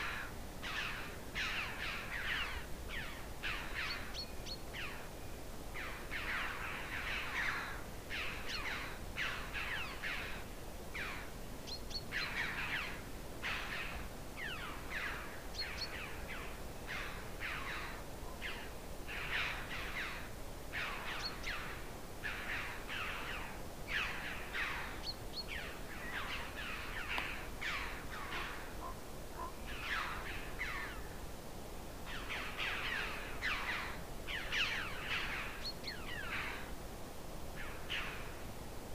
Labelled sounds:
Red-billed Chough (Pyrrhocorax pyrrhocorax)
- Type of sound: flight call